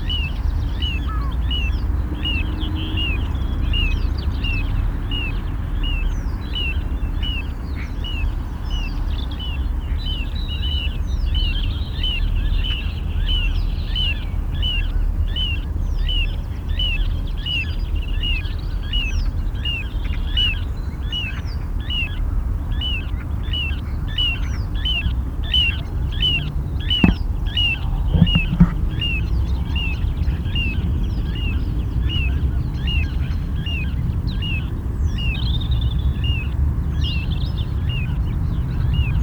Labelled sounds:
Little Ringed Plover (Charadrius dubius)